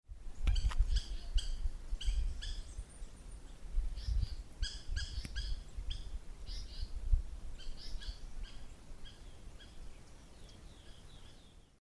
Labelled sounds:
Spur-winged Lapwing (Vanellus spinosus)
- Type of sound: Alarm call
- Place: Burkina Faso Gonse Forest, Burkina Faso
- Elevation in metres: 280
- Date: 2010-05-22 15:30